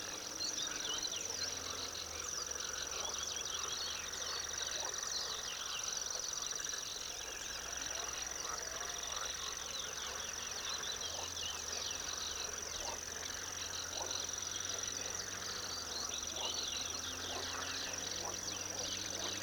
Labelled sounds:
Common Grasshopper Warbler (Locustella naevia)
- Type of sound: song